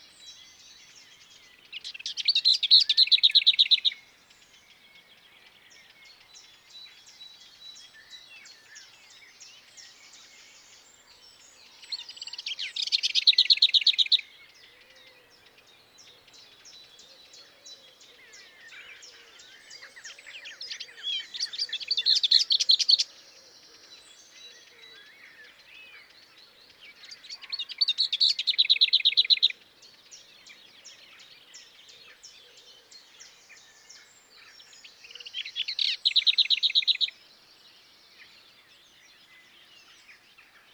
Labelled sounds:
Lesser Whitethroat (Curruca curruca)
- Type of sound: song
- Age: adult
- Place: Ramscombe Bottom, Chilcombe, Bath and North East Somerset, England, United Kingdom
- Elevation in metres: 90
- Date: 2020-04-26 07:15
- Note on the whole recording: Song given from bramble in an area that is difficult to farm and has been allowed to scrub up. You could call this the later stage of plastic song as the verses are not quite crystallised and still start with different explorations of sound. In particular, the verse at 1:31 does not finish with the typical sound of Lesser Whitethroat song. Recorded with an Olympus LS-12 and Sennheiser ME66 handheld. EQ adjusted below 2000 Hz to reduce distant road noise. Deamplified slightly to reduce peak from around -3 dB to -6 dB